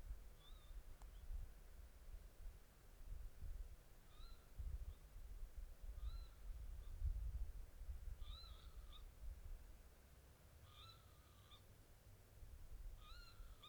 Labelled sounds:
Northern Lapwing (Vanellus vanellus)
- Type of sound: nocturnal flight call